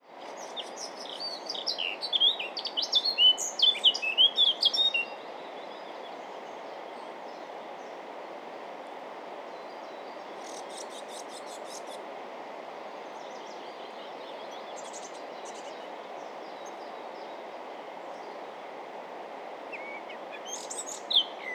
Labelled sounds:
Eurasian Blackcap (Sylvia atricapilla)
- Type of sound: song
- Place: Baggböle, Umeå, Västerbottens län, Sweden
- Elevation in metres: 10
- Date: 2018-05-21 07:30